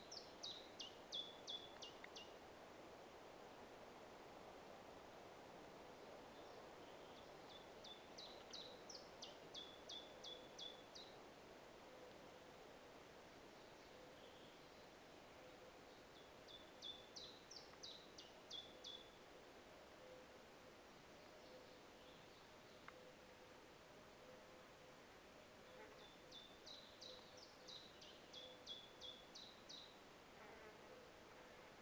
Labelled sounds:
Common Chiffchaff (Phylloscopus collybita)
- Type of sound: song